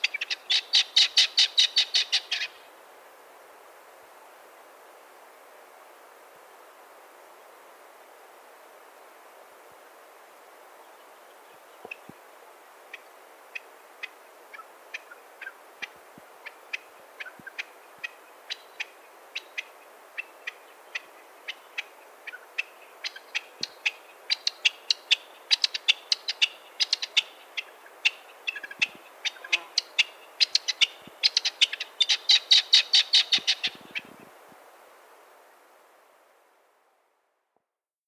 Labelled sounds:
Rock Partridge (Alectoris graeca)
- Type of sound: song